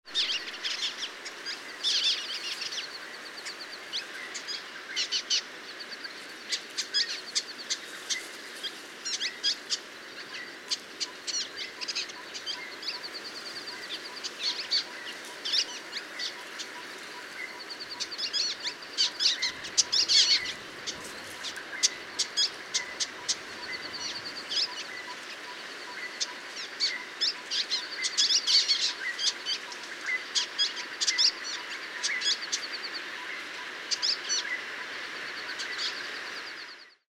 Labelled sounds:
Fawn-breasted Waxbill (Estrilda paludicola)
- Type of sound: song
- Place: Kalwelwa area, Mwinilunga, North-Western province, Zambia
- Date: 2019-09-20 08:30